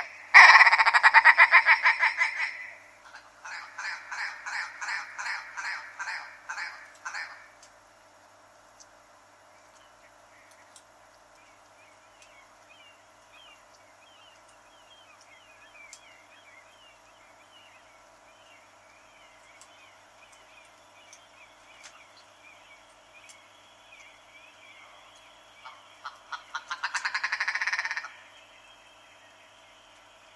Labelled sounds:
Willow Ptarmigan (Lagopus lagopus)